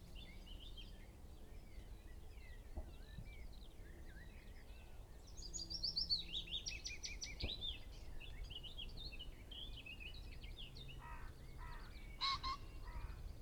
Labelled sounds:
Willow Warbler (Phylloscopus trochilus)
- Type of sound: song